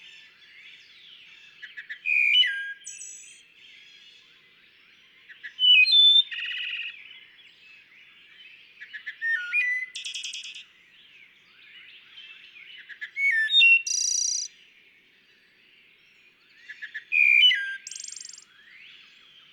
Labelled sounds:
Wood Thrush (Hylocichla mustelina)
- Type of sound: dawn song